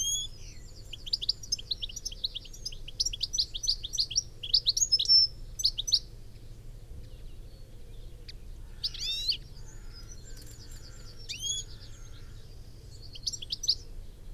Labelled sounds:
European Goldfinch (Carduelis carduelis)